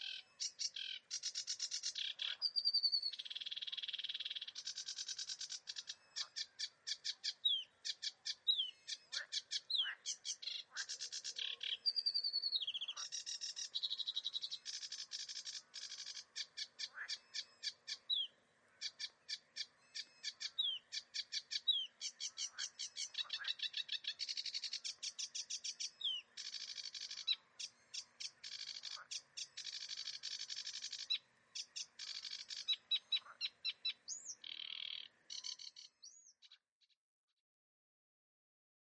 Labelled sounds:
Sedge Warbler (Acrocephalus schoenobaenus)
- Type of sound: song